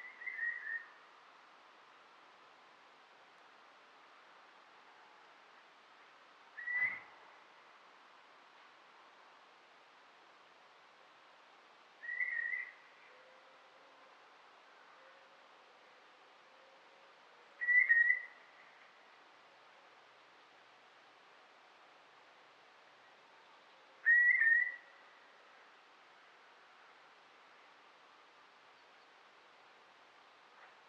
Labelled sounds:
Eurasian Curlew (Numenius arquata)
- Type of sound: flight call